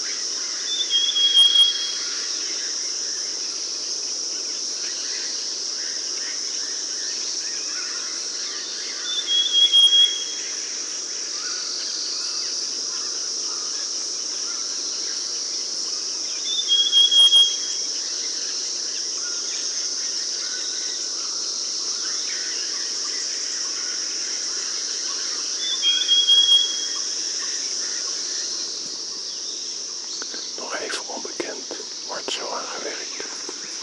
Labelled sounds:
Rufous Sibia (Heterophasia capistrata)
- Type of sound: song